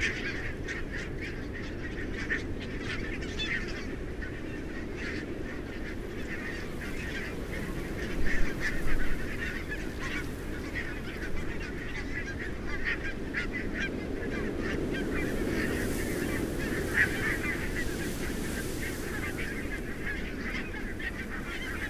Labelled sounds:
Barnacle Goose (Branta leucopsis)